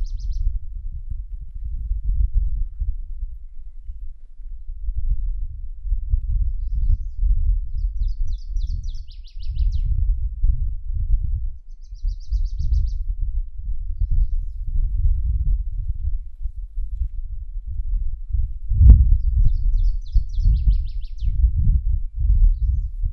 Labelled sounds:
Mourning Warbler (Geothlypis philadelphia)
- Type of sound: song